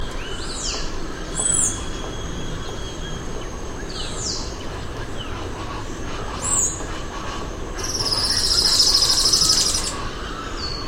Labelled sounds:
Yellow-winged Tanager (Thraupis abbas)
- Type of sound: call, song
- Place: Mecayapan, Mecayapan, Veracruz, Mexico
- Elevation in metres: 320
- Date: 2017-06-26 09:00